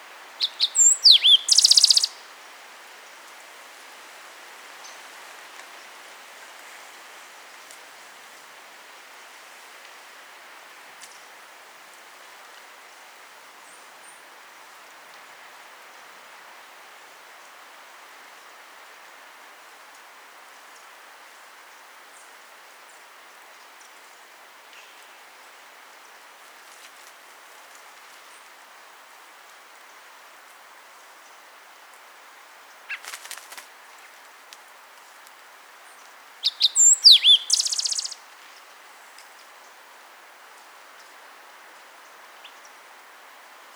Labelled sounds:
Collared Towhee (Pipilo ocai)
- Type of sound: song